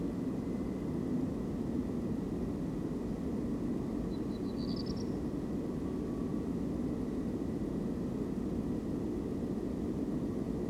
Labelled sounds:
Black Redstart (Phoenicurus ochruros)
- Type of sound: nocturnal flight call
- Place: Arrondissement de Paris (near Paris), Département de Paris, Île-de-France, France
- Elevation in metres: 90
- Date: 2024-03-18 02:00